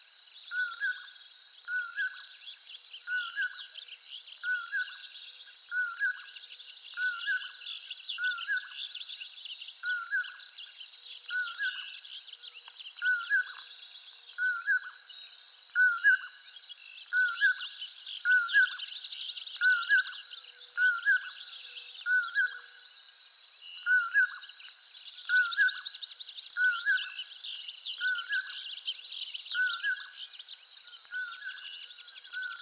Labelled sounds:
Common Poorwill (Phalaenoptilus nuttallii)